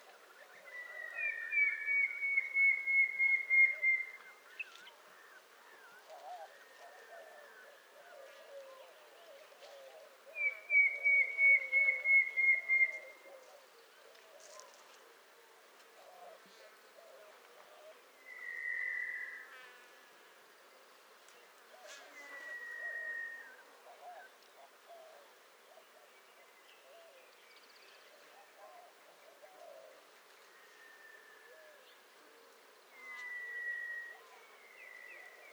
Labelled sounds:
Montezuma Quail (Cyrtonyx montezumae)
- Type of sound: duet